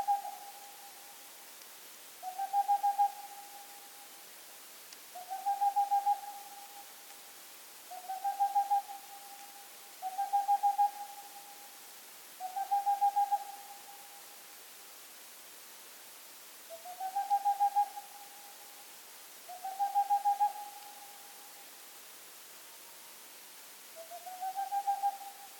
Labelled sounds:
Boreal Owl (Aegolius funereus)
- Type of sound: song